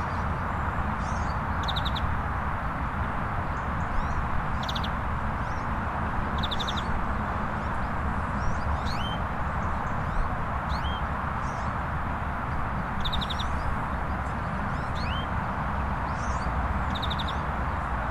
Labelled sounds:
European Serin (Serinus serinus)
- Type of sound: call